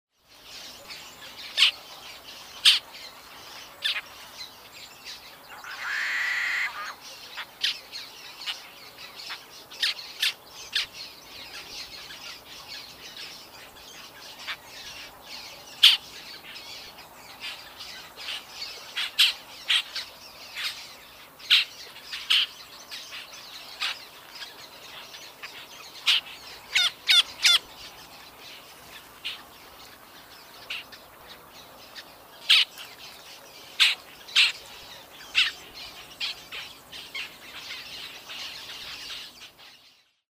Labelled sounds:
Tricolored Blackbird (Agelaius tricolor)
- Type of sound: call, song
- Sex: male
- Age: adult
- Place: Jacumba Hot Springs, pond and marsh, San Diego County, California, United States
- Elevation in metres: 850
- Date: 2020-05-05 11:17
- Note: male song and calls from about five hidden in tree, I presume the same male sang and called but I'm not sure, near colony